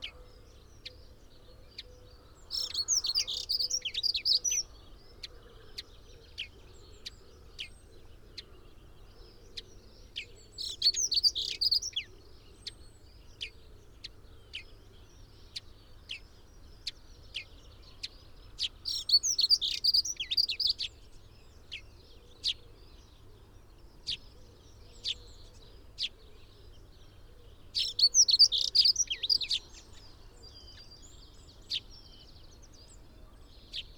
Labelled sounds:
Dunnock (Prunella modularis)
- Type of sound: song
- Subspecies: occidentalis
- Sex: male
- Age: adult
- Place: Ryedale District, (near Helperthorpe), North Yorkshire, England, United Kingdom
- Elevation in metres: 80
- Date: 2021-03-15 06:53